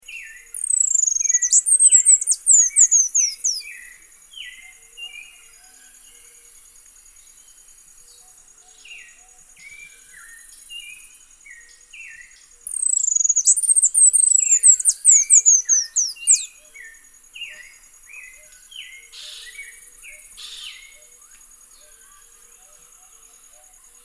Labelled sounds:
Band-tailed Barbthroat (Threnetes ruckeri)
- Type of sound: song
- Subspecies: ventosus
- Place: Las Esquinas Rainforest Lodge, Puntarenas, Costa Rica
- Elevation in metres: 100
- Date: 2011-02-07 09:50